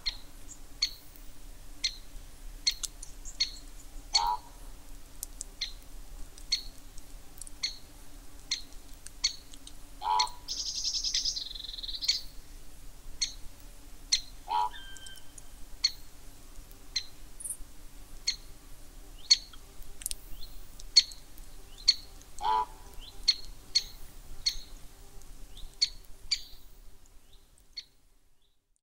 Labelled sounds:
Northern Raven (Corvus corax)
- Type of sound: call